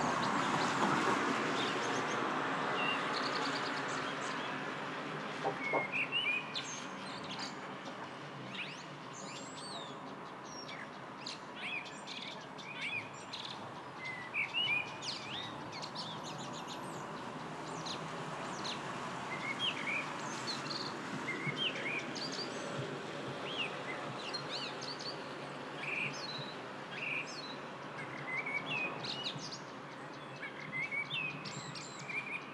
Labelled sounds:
Common Blackbird (Turdus merula)
- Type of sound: song